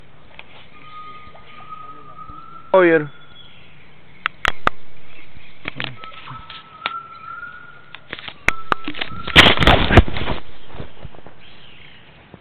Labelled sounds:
Undulated Tinamou (Crypturellus undulatus)
- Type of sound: song
- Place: Mocagua island, Leticia, Amazonas Department, Colombia
- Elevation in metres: 60
- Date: 2015-08-09 06:00
- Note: One individual was heard in Varzea forest in the island of Mocagua. The recording was edited of a larger cut. But it was the only tinamu heard in this part of the island. Recording distance was aprox 25 meters or more